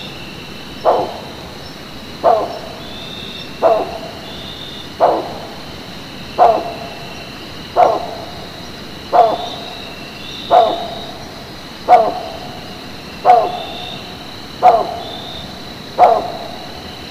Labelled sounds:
Wallace's Scops Owl (Otus silvicola)